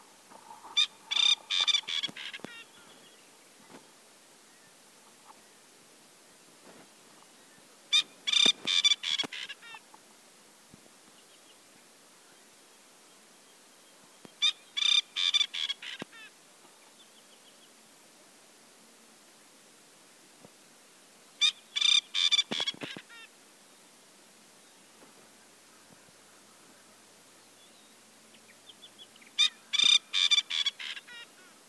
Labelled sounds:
Coqui Francolin (Campocolinus coqui)
- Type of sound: call
- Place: Klerksdorp, Southern DC, North West, South Africa
- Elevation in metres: 1500
- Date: 2018-09-26 06:30
- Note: Bird was calling from grass amongst thorn trees. As this is fairly outside normal range and I could not immediately ID call, I recorded it. The n noticed recording was very broken up (bad connection), I concentrated on technical problem. As I looked up from recorder, bird was standing looking at me! Had to edit recording a lot to extract fairly clear sounds